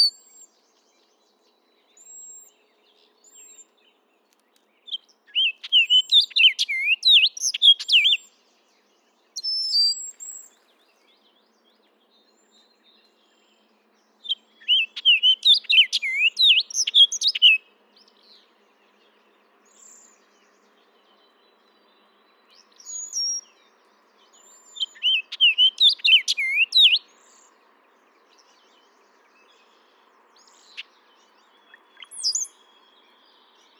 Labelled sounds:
Orchard Oriole (Icterus spurius)
- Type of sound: song